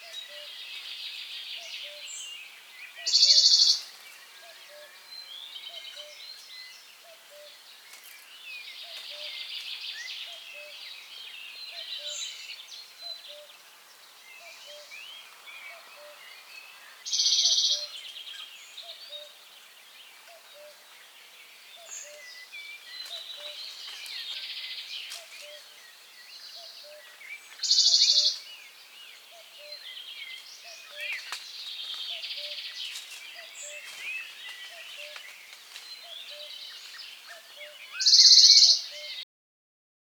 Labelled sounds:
Western Bonelli's Warbler (Phylloscopus bonelli)
- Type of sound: song